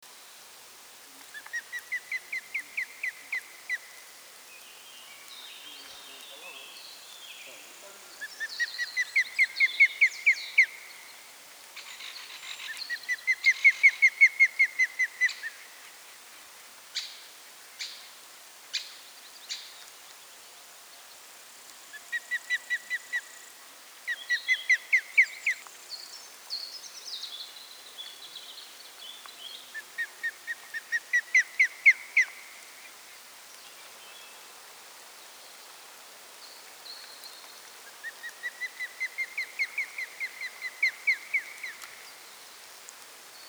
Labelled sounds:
Western Osprey (Pandion haliaetus)
- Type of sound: call
- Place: Gmina Wałcz, Województwo zachodniopomorskie, Poland
- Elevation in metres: 110
- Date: 2018-07-03 13:00